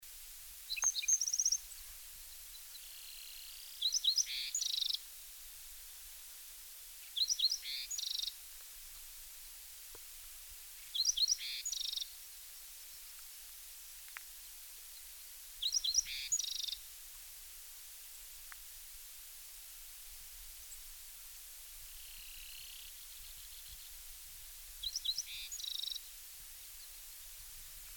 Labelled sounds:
Black-throated Sparrow (Amphispiza bilineata)
- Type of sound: song
- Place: Big Morongo Canyon Preserve, Morongo Valley, California, United States
- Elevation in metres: 480
- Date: 1999-04-24 13:25